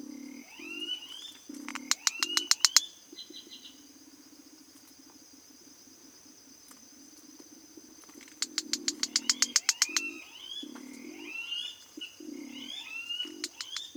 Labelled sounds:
Wren-like Rushbird (Phleocryptes melanops)
- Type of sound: song